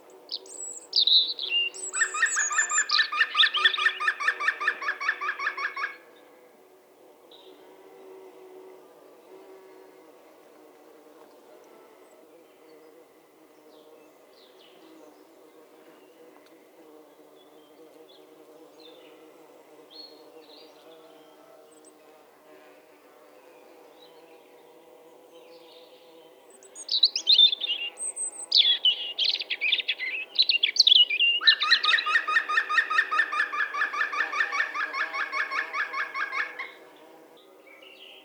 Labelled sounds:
European Green Woodpecker (Picus viridis)
- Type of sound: call